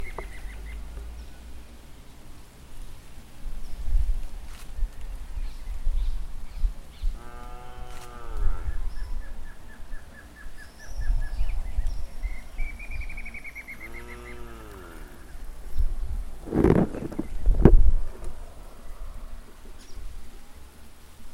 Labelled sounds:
Black-crested Antshrike (Sakesphorus canadensis)
- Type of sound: song
- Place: Riohacha, La Guajira, Colombia
- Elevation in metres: 110
- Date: 2016-07-03 16:00
- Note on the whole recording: A breeding pair was observed foraging at arid scrub near a highway. Recording distance was 20 meters